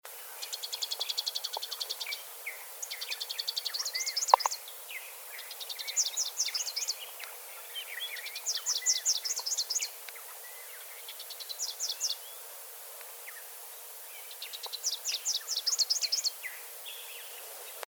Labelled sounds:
Rufous-capped Warbler (Basileuterus rufifrons)
- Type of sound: song
- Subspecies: rufifrons
- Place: Oaxaca, Teotitlan de Valle, Mexico
- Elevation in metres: 1750
- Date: 2000-03-16 09:00
- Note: Song from deciduous dry scrubby oak and scrub